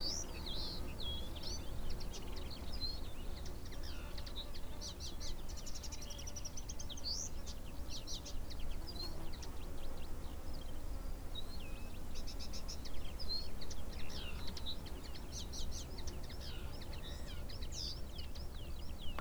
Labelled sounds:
Common Linnet (Linaria cannabina)
- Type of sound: song
- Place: Courtils, Manche, Normandie, France
- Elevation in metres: 10
- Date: 2020-05-13 10:00
- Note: En limite de pré-salé